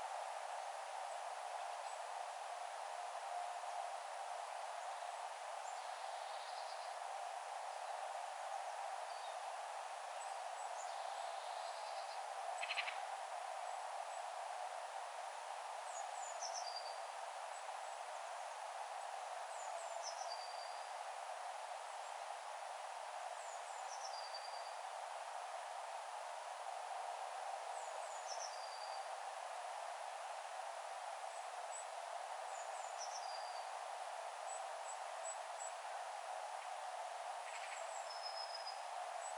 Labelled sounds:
Eurasian Magpie (Pica pica)
- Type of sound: call